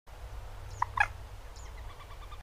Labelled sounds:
Common Moorhen (Gallinula chloropus)
- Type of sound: call
- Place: doñana visitable, sevilla, andalucía, Spain
- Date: 2017-03-20
- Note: Grabado en una zona de marisma abierta con algunos tarays en la orilla